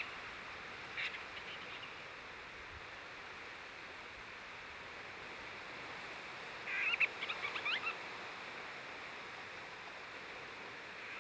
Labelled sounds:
Band-rumped Storm Petrel (Hydrobates castro)
- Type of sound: song